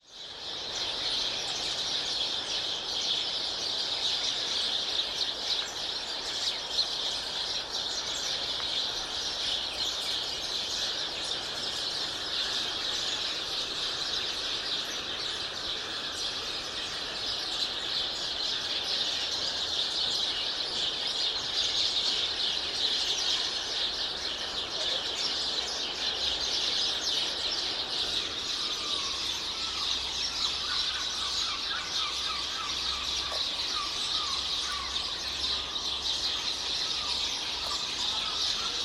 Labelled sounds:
House Sparrow (Passer domesticus)
- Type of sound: call
- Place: Estuário do Âncora, Caminha, Viana do Castelo, Portugal
- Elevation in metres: 0
- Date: 2022-10-15 17:37